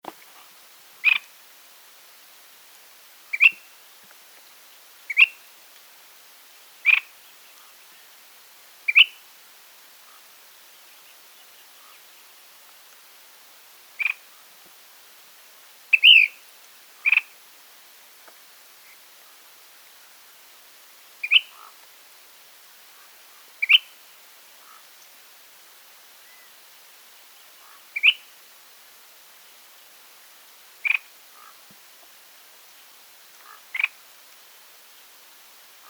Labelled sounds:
Ash-throated Flycatcher (Myiarchus cinerascens)
- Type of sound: call
- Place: Ash Meadows NWR-Point of Rocks, Nye County, Nevada, United States
- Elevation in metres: 700
- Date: 2018-05-16 05:30